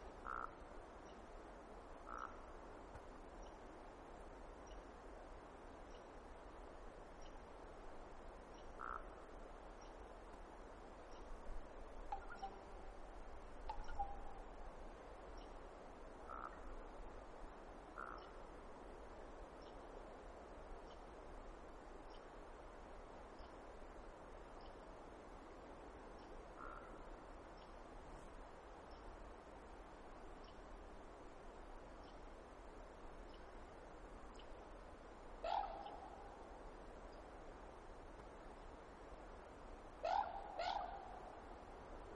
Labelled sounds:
Northern Raven (Corvus corax)
- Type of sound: call